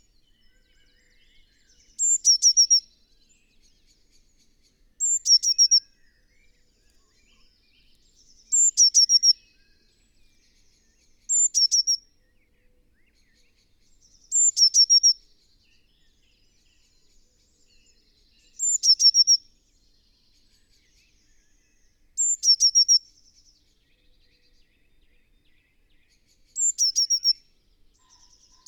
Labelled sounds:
Eurasian Blue Tit (Cyanistes caeruleus)
- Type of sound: song